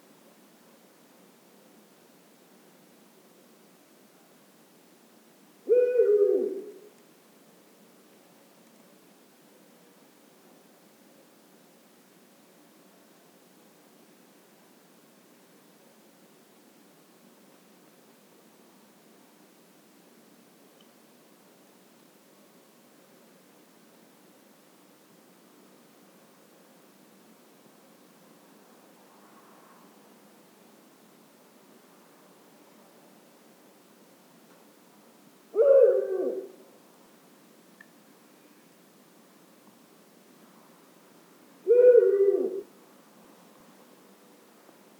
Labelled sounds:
Eurasian Eagle-Owl (Bubo bubo)
- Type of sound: song